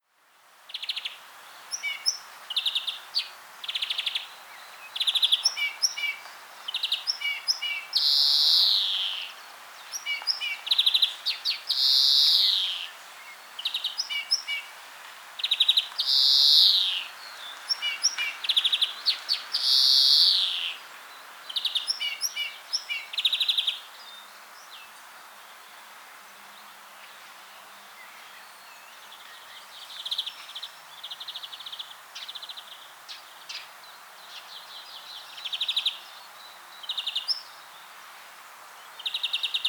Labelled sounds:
European Greenfinch (Chloris chloris)
- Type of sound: song
- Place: Tychy, Tychy, śląskie, Poland
- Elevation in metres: 260
- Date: 2019-04-15 13:30
- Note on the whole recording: Suburban area, high pass filter 2000 Hz, ZOOM H1n